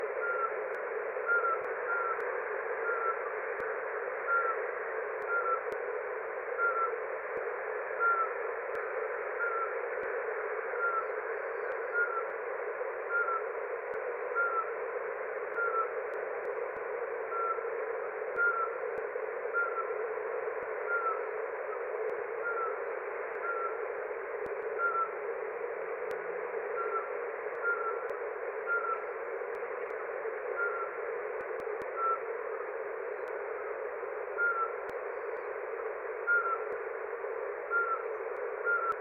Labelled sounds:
Eurasian Pygmy Owl (Glaucidium passerinum)
- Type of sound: song
- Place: Straumsbukta SNI, Norway
- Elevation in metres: 20
- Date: 2012-09-12 21:00